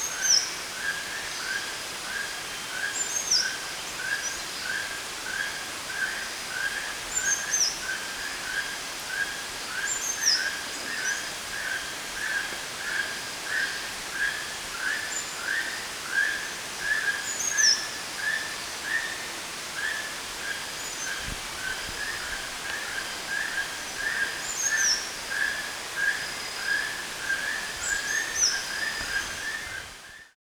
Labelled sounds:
White-winged Tanager (Piranga leucoptera)
- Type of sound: song